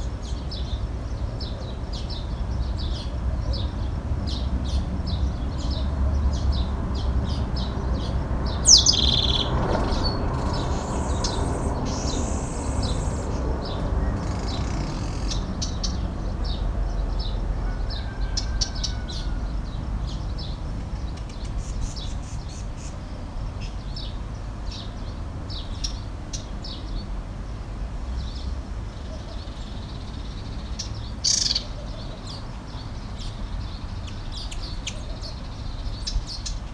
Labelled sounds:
Dusky Sunbird (Cinnyris fuscus)
- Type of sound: call